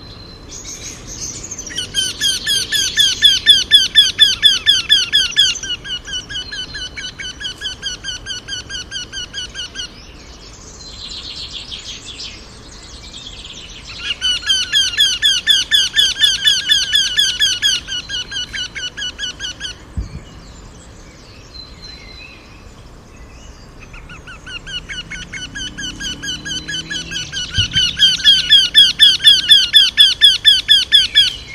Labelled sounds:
Eurasian Wryneck (Jynx torquilla)
- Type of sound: song